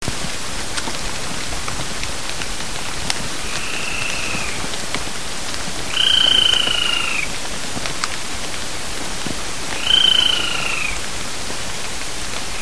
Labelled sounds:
Pale-bellied Tapaculo (Scytalopus griseicollis)
- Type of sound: Scolds
- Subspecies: gilesi
- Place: Lepipuerto, Serrania de los Yariguies, Colombia
- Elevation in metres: 2900